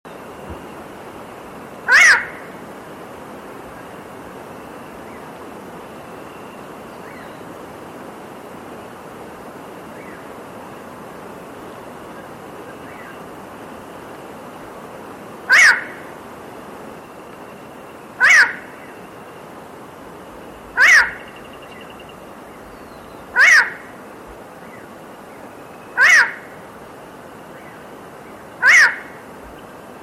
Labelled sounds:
Hooded Tinamou (Nothocercus nigrocapillus)
- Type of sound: song?
- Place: Manu Road below San Pedro, Peru
- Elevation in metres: 2600
- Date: 2003-11-14